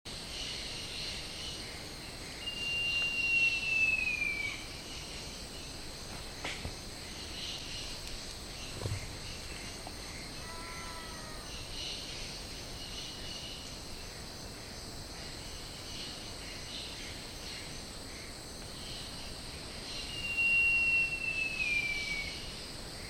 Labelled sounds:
Great Jacamar (Jacamerops aureus)
- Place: PNN Chiribiquete, cunaré- Amú, Colombia
- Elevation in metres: 350
- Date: 2001-01-02